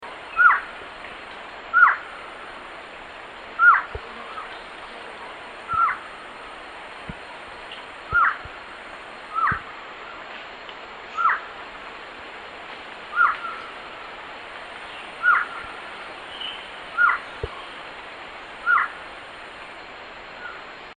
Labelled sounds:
Amazonian Antshrike (Thamnophilus amazonicus)
- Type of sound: call
- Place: Junglaven Lodge, Amazonas, Venezuela
- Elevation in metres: 120
- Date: 2009-03-09